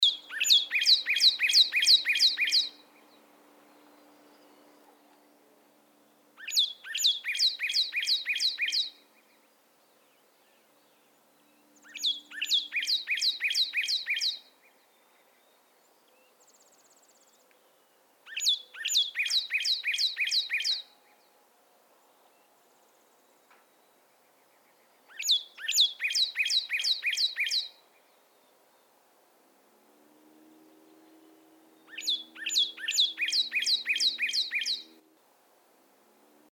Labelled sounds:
Northern Cardinal (Cardinalis cardinalis)
- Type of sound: song
- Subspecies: superbus
- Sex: male
- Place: Madera Reserve, Green Valley, Pima County, Arizona, United States
- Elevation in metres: 900
- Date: 2018-04-06 08:38